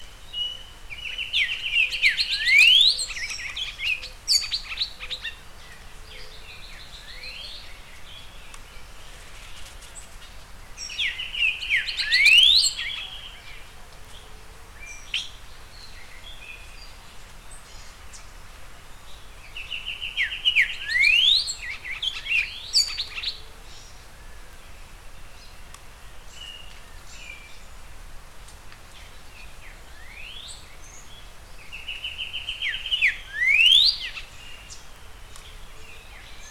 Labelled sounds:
Cinnamon-bellied Saltator (Saltator grandis)